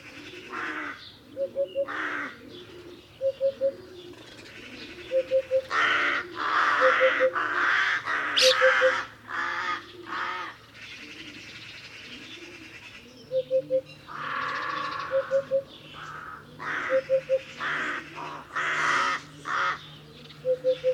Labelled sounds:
Hooded Crow (Corvus cornix)
- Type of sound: song